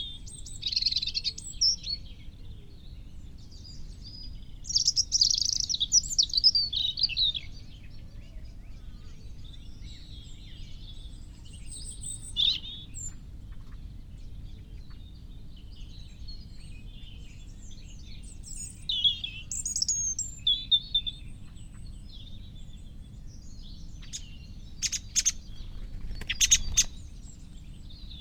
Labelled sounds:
European Robin (Erithacus rubecula)
- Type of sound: song